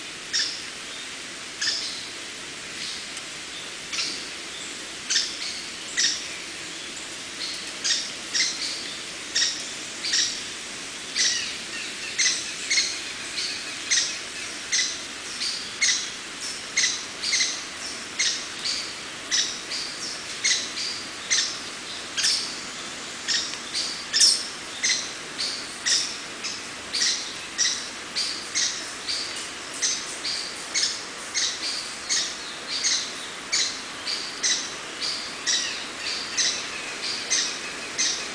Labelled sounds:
Oustalet's Tyrannulet (Phylloscartes oustaleti)
- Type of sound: song